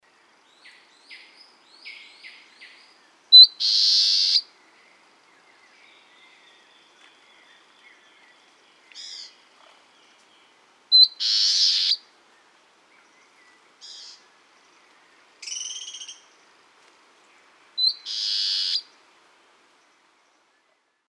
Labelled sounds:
Ochre-rumped Antbird (Drymophila ochropyga)
- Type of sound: song
- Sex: male
- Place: Boa Nova, BA - wet forest, Brazil
- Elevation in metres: 825
- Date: 2001-11-07 06:03
- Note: Secondary humid forest